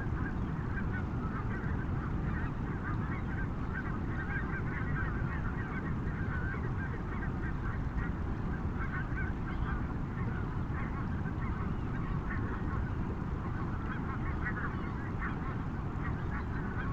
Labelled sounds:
Pink-footed Goose (Anser brachyrhynchus)